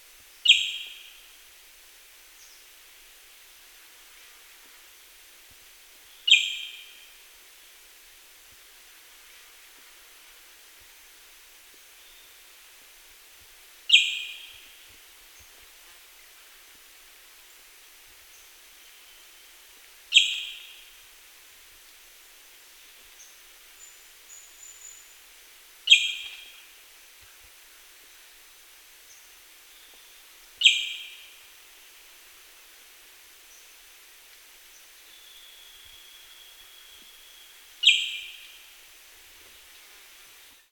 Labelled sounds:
Crescent Honeyeater (Phylidonyris pyrrhopterus)
- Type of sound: call
- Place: Barrington Tops, New South Wales, Australia
- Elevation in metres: 1400
- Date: 2017-01-14 14:30
- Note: Single note call